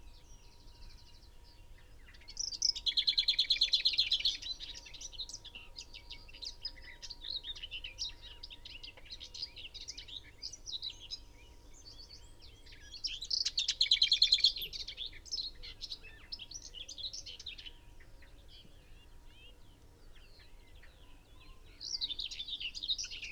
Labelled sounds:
Lesser Whitethroat (Curruca curruca)
- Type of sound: song